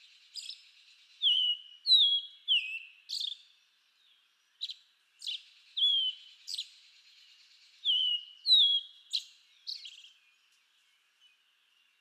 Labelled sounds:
American Robin (Turdus migratorius)
- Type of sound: song